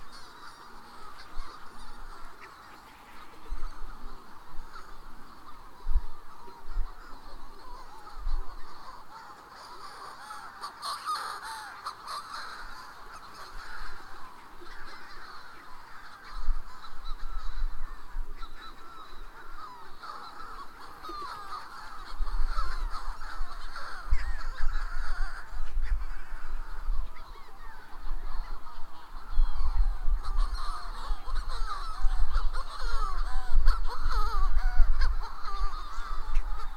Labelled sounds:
Manx Shearwater (Puffinus puffinus)